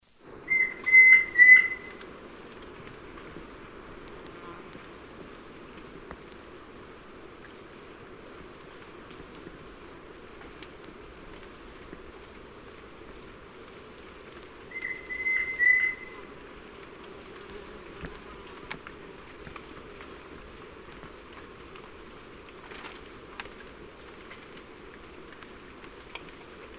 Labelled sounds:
Yellow-breasted Antpitta (Grallaria flavotincta)
- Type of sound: song
- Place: Pichincha: Maquipucuna, Ecuador
- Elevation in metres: 1950
- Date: 1993-03-31